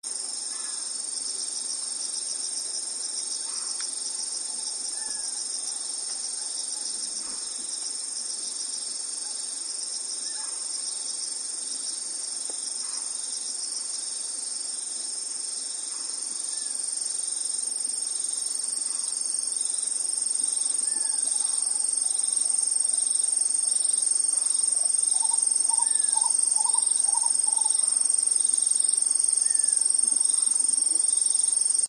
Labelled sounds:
Green Ibis (Mesembrinibis cayennensis)
- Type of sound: call
- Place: Puerto Lopez, Rio Humea (meta), Colombia
- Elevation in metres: 100
- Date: 2010-10-11 19:12